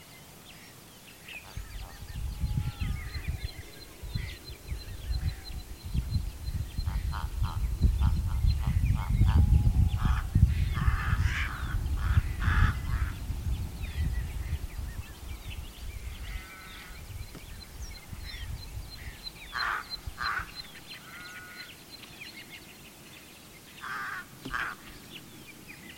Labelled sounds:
Pied Crow (Corvus albus)
- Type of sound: call
- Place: Grahamstown, Western District, Eastern Cape, South Africa
- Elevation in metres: 380
- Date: 2016-01-09 08:30
- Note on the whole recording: Several birds seen calling from tall poles near a sheep farm